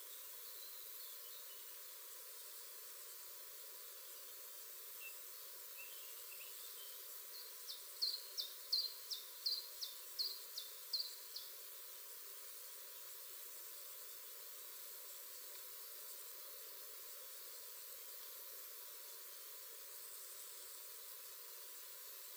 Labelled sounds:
Common Chiffchaff (Phylloscopus collybita)